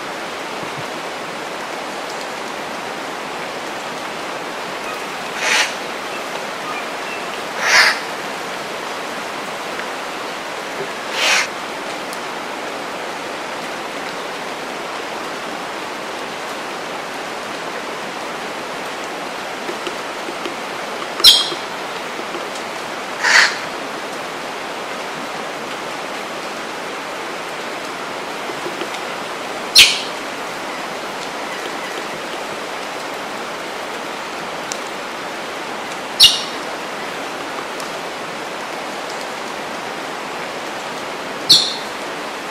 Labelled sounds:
Crow Honeyeater (Gymnomyza aubryana)